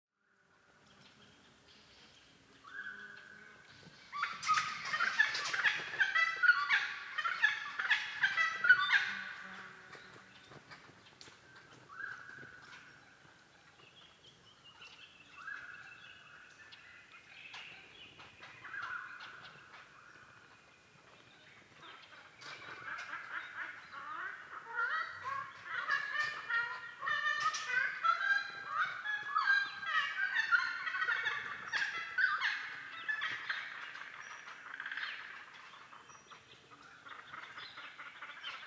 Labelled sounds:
Noisy Friarbird (Philemon corniculatus)
- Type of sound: call, song
- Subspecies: monachus
- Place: The Pilliga, New South Wales, Australia
- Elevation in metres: 320
- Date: 2020-06-27 16:00